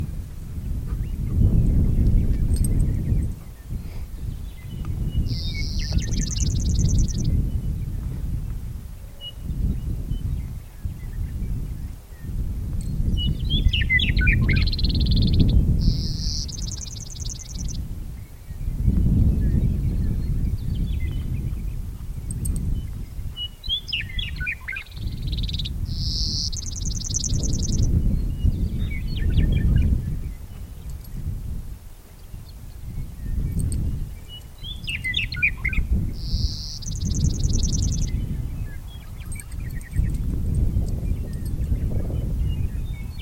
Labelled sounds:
Brewer's Sparrow (Spizella breweri)
- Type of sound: song
- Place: Idaho (near Roberts), Jefferson County, Idaho, United States
- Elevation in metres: 1500
- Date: 2017-05-07 07:42
- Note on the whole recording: Recording Modified: No Habitat: Big basin and Wyoming sagebrush. Behavior: Perched atop sage. Plumage: Plain, gray-brown. Sex: Male Weather: Overcast and cool, mild to moderate wind, 40s